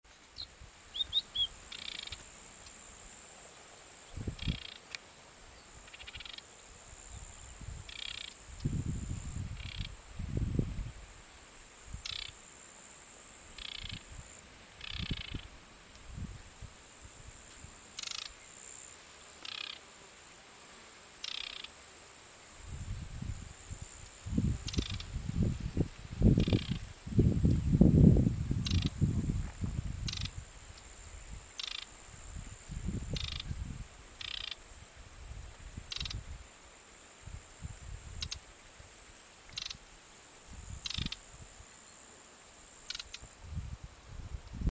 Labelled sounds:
Sedge Warbler (Acrocephalus schoenobaenus)
- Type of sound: call
- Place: Toky, Pidvolochys'kyi district, Ternopil's'ka oblast, Ukraine
- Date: 2015-07-03